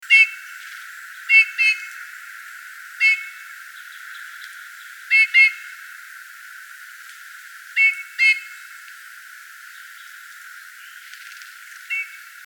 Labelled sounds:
Eurasian Bullfinch (Pyrrhula pyrrhula)
- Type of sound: call
- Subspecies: pyrrhula
- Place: Forêt Domaniale de Rambouillet (near Saint-Léger-en-Yvelines), Yvelines, Île-de-France, France
- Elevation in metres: 150
- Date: 2012-11-13 08:00
- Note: trumpett calls